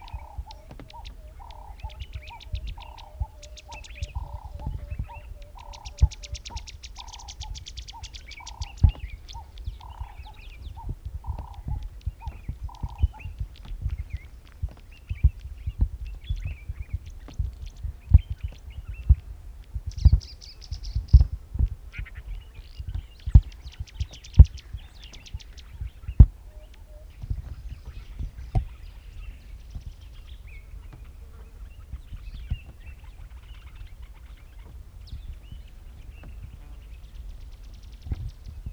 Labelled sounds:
Black-chested Prinia (Prinia flavicans)
- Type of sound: call